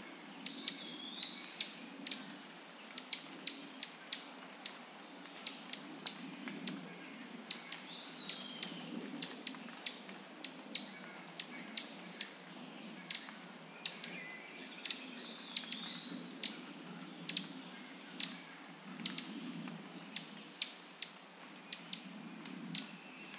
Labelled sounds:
Ovenbird (Seiurus aurocapilla)
- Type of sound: alarm call